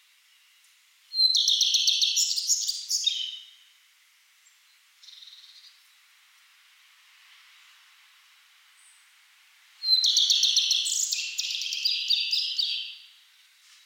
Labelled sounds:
Common Redstart (Phoenicurus phoenicurus)
- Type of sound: song